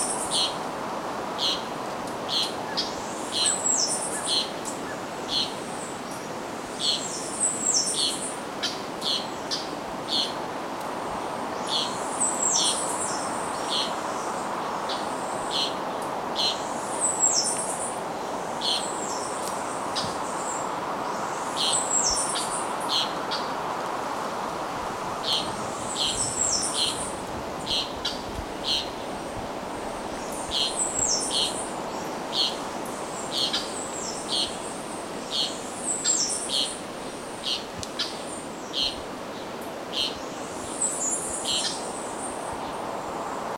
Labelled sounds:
Puerto Rican Tody (Todus mexicanus)
- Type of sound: call